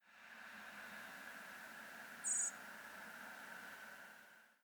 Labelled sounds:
Common Blackbird (Turdus merula)
- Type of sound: flight call
- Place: Tychy Hetmańska (near Tychy), Tychy, śląskie, Poland
- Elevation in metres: 260
- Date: 2019-10-07 00:29
- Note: Nocturnal recording in the city, high pass filter 3500 Hz 6 dB, ZOOM H1n